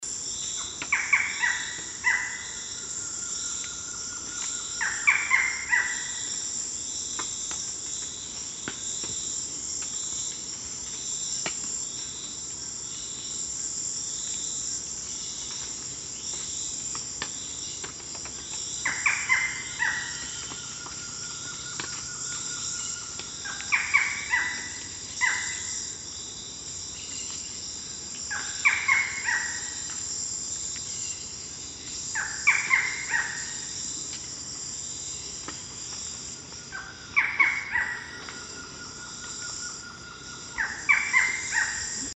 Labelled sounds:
Barred Forest Falcon (Micrastur ruficollis)
- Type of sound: song
- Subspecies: concentricus
- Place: Reserva Extrativista Alto Juruá. Lago Acuriá, Brazil
- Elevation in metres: 225
- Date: 1999-09-25 09:07